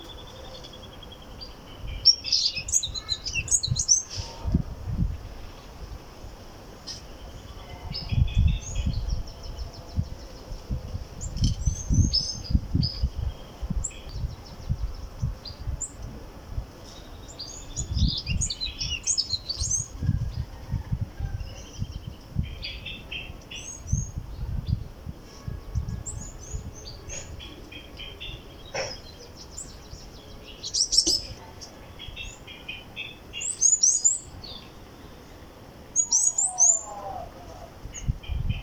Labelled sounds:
Red-cheeked Cordon-bleu (Uraeginthus bengalus)